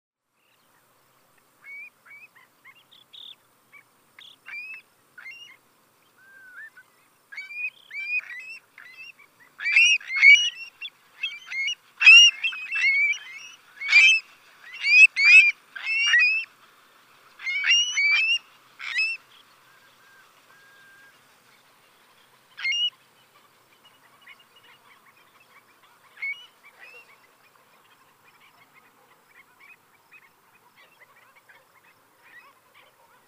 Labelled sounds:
Long-billed Curlew (Numenius americanus)
- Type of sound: flight call
- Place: Twin Lakes Golf Course, Willcox, Arizona, United States
- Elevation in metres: 1300
- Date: 2019-08-01 16:26
- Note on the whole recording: flock took flight when Northern Harrier flew by